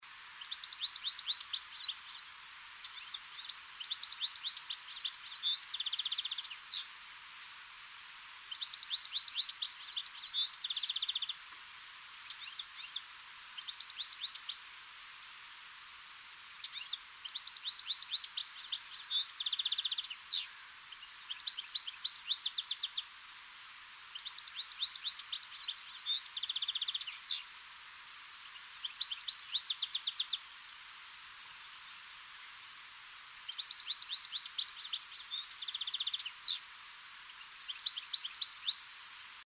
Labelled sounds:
European Goldfinch (Carduelis carduelis)
- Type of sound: song
- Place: Mammendorf, Oberbayern, Bayern, Germany
- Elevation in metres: 550
- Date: 2017-06-25 06:00